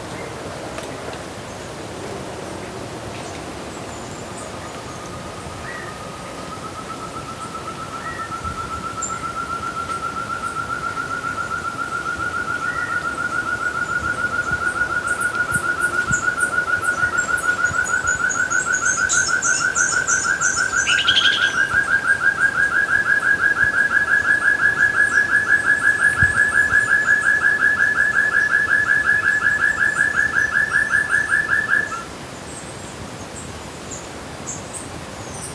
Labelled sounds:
Barred Antthrush (Chamaeza mollissima)
- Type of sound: song
- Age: adult
- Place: ECOAN Lodge, Abra Patricia, San Martin, Peru
- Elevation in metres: 2000
- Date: 2013-08-05 08:00